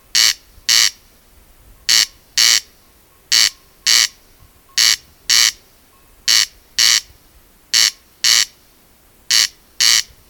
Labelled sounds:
Corn Crake (Crex crex)
- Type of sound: song